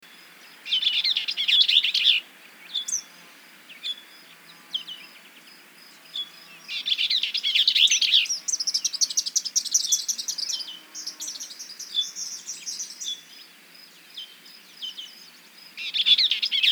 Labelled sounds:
Bell's Vireo (Vireo bellii)
- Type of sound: song
- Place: Campton Forest Preserve, Kane County, Illinois, United States
- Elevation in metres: 260
- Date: 2017-06-13 06:29